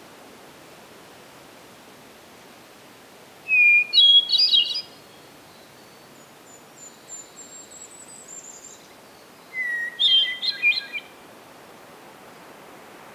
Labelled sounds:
Hermit Thrush (Catharus guttatus)
- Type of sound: song